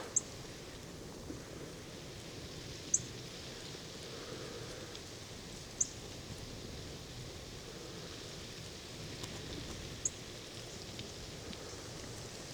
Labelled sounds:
Little Bunting (Emberiza pusilla)
- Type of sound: call
- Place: Argalant, Töv, Mongolia
- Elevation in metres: 1200
- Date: 2022-09-10 08:00